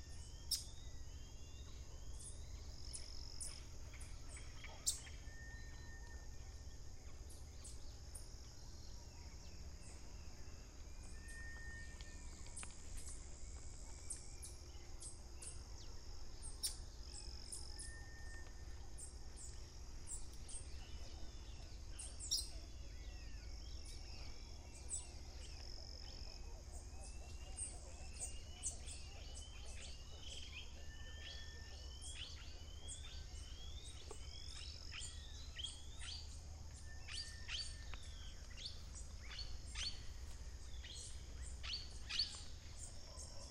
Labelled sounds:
White-naped Seedeater (Sporophila fringilloides)
- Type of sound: call